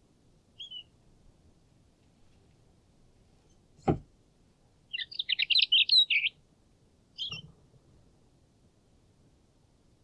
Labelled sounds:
Asian Crimson-winged Finch (Rhodopechys sanguineus)